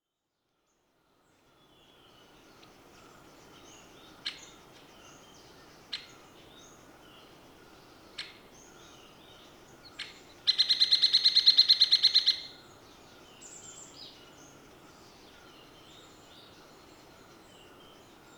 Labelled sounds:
Crimson-breasted Woodpecker (Dryobates cathpharius)
- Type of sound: call
- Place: Sindhupalchok (near Helambu), Bagmati, Central Region, Nepal
- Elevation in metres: 3500
- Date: 2013-03-25 10:00